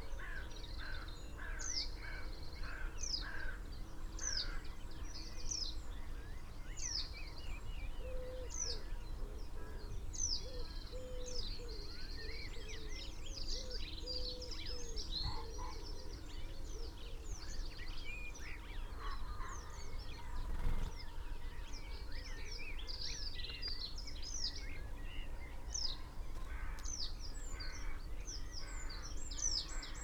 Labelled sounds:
Western Yellow Wagtail (Motacilla flava)